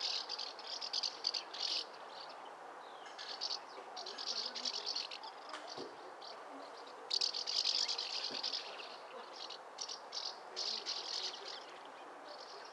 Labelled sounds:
Common House Martin (Delichon urbicum)
- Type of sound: flight call